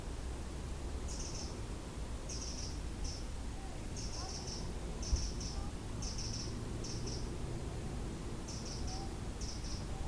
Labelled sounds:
Eurasian Wren (Troglodytes troglodytes)
- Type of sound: call
- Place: Bourtange, Markegenotenweg (near Bourtange), Westerwolde, Groningen, Netherlands
- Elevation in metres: 0
- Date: 2022-08-01 21:00